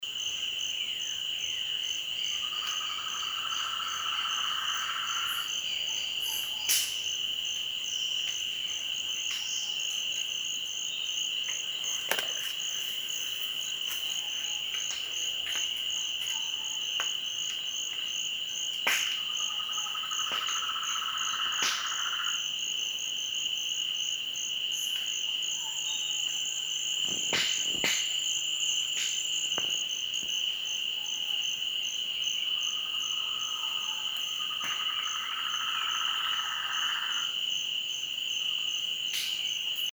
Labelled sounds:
Amazonian Antshrike (Thamnophilus amazonicus)
- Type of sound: song
- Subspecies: paraensis
- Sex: male
- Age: adult
- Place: Paragominas, State of Pará, Brazil
- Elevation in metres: 80
- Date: 2021-04-11 08:00